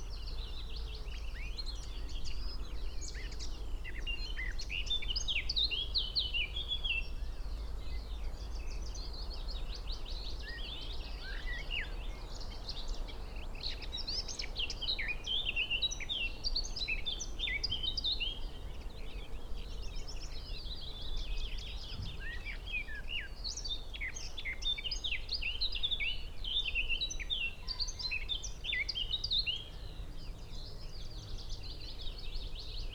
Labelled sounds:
Eurasian Blackcap (Sylvia atricapilla)
- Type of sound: song